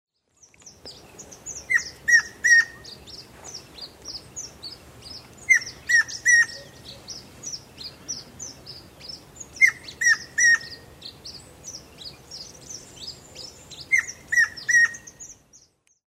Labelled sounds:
Tawny Antpitta (Grallaria quitensis)
- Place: Túquerres, Narino, Colombia
- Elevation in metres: 3500
- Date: 2021-11-06 08:30